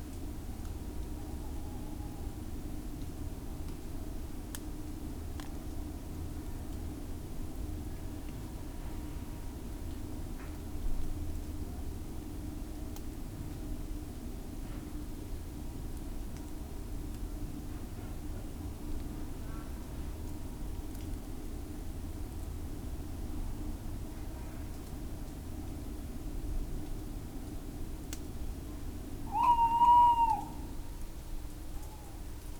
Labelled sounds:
Tawny Owl (Strix aluco)
- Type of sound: call